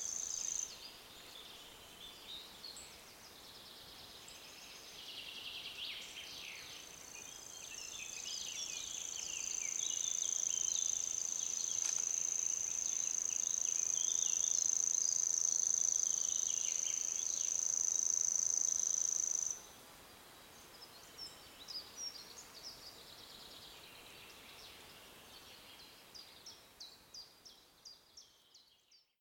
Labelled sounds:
Common Grasshopper Warbler (Locustella naevia)
- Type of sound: song